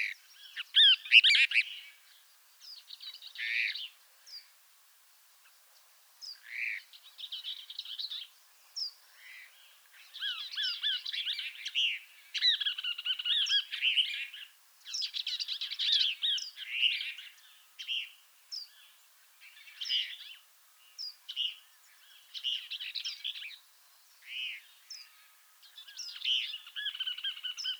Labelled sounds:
Cassin's Kingbird (Tyrannus vociferans)